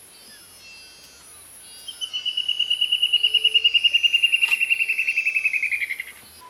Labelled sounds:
White-browed Antbird (Myrmoborus leucophrys)
- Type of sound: song
- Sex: male
- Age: adult
- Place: Sinop, Ponte do rio Teles Pires, Mato Grosso, Brazil
- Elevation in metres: 320
- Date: 2022-09-21 16:03
- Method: in the hand